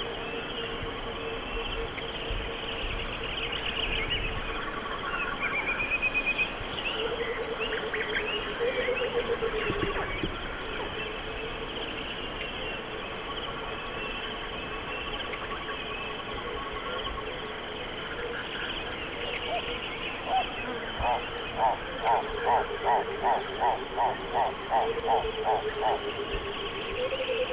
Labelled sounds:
Fischer's Turaco (Tauraco fischeri)
- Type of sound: song